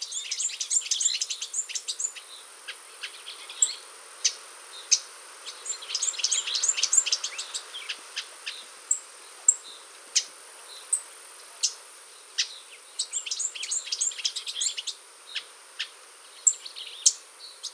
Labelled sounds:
Five-striped Sparrow (Amphispizopsis quinquestriata)
- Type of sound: alarm call